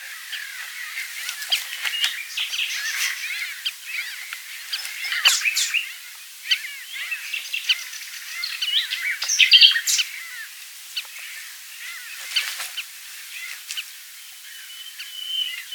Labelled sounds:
Collared Pratincole (Glareola pratincola)
- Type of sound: call, flight call
- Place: Vauvert, Gard, Languedoc-Roussillon, France
- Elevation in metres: 0
- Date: 2017-04-17 14:00